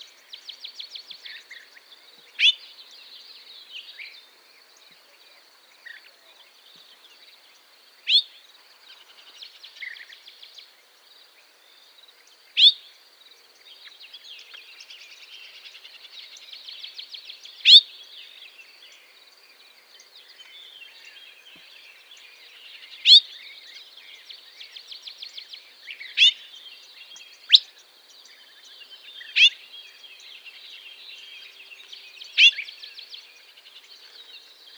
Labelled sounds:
Hooded Oriole (Icterus cucullatus)